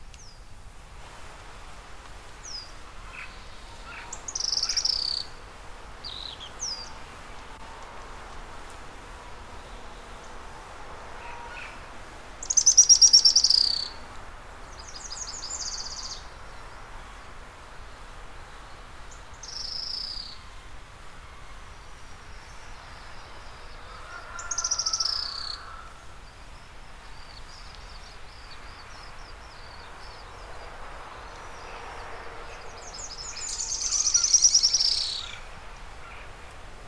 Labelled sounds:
Araucaria Tit-Spinetail (Leptasthenura setaria)
- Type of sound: song
- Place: Sao Francisco de Paula, Rio Grande do Sul, Brazil
- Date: 2005-08-05 09:15
- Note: ID certainty 100%. (Archiv. tape 381 side A track 3 seq. B)